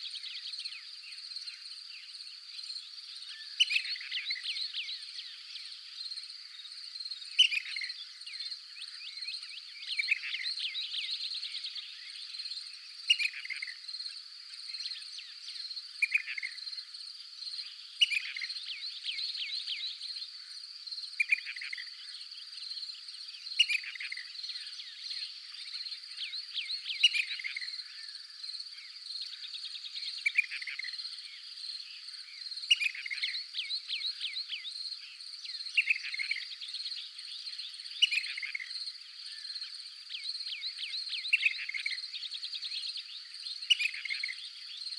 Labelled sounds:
Ash-throated Flycatcher (Myiarchus cinerascens)
- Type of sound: dawn song